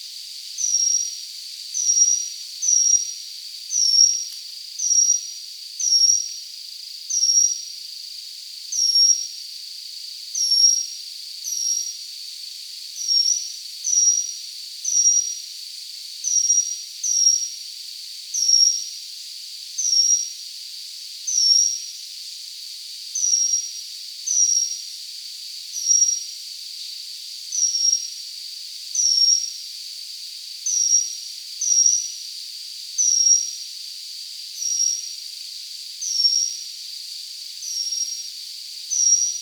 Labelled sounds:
White-crowned Forktail (Enicurus leschenaulti)
- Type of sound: call
- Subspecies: sinensis
- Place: Jianfengling, Hainan, China
- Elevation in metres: 1000
- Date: 2018-12-07 11:30
- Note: series of calls